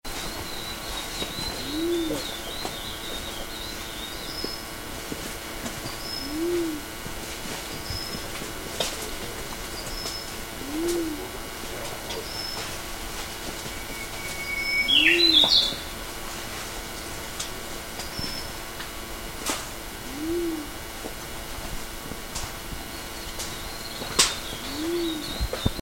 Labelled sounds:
Flame-breasted Fruit Dove (Ptilinopus marchei)
- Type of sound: song
- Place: Luzon; Mt. Polis, Philippines
- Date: 2010-04-12
- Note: Previously published on AVoCet as AV10577. Certainty: 100%. ID determined by: not specifically indicated; recordist normally sees birds recorded and indicates if any question. GPS: estimate from GPS